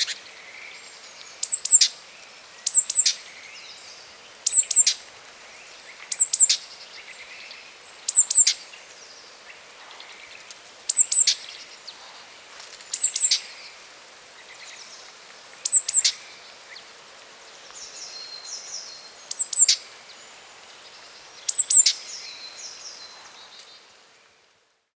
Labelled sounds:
Great Tit (Parus major)
- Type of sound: call